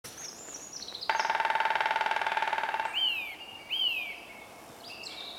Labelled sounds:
Grey-headed Woodpecker (Picus canus)
- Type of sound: drumming
- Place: Tartu, Tartu linn, Tartu County, Estonia
- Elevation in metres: 60
- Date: 2014-03-30 07:30